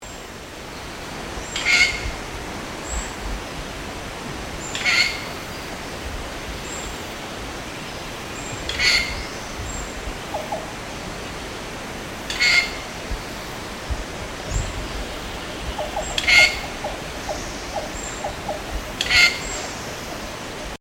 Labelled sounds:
Bornean Treepie (Dendrocitta cinerascens)
- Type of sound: song
- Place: Mount Kinabalu, Sabah, Borneo, Malaysia